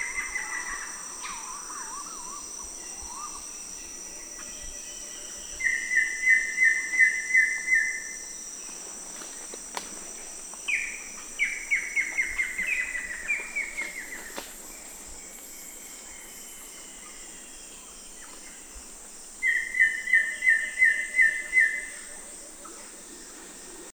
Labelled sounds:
Goeldi's Antbird (Percnostola goeldii)
- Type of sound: song